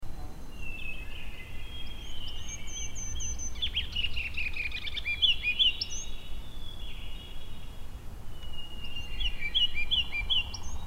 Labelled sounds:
Ruby-crowned Kinglet (Corthylio calendula)
- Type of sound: call, song
- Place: Stoner Mesa, San Juan NF, Dolores County, Colorado, United States
- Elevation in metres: 3100
- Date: 2016-06-24 17:25
- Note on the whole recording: Lengthy cut featuring songs and calls of bird active through spruce-fir mid-story